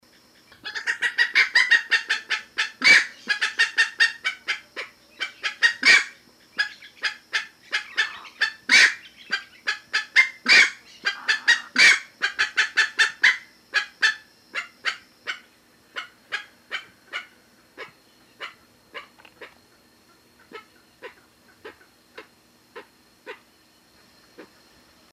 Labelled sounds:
Grey-cowled Wood Rail (Aramides cajaneus)
- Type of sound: alarm call, call
- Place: Rio Pixaim, Poconé, Mato Grosso, Brazil
- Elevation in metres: 110
- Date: 2007-07-09 12:10